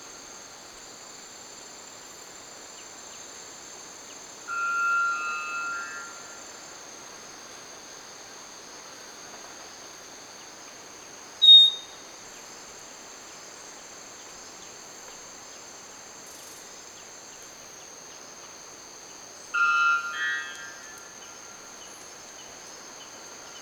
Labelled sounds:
Wing-banded Wren (Microcerculus bambla)
- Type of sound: song